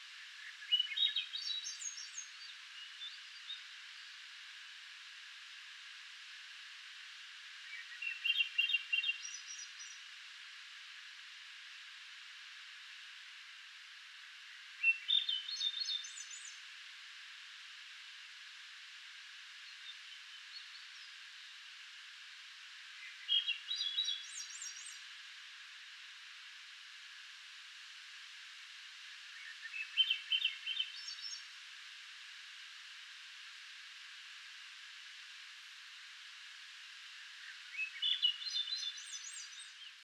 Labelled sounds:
Swainson's Thrush (Catharus ustulatus)
- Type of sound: song